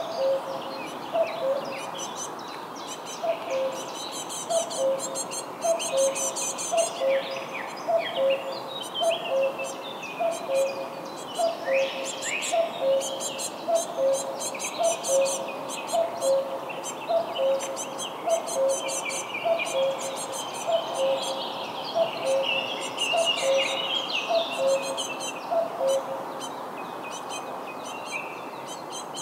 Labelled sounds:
Great Tit (Parus major)
- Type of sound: begging call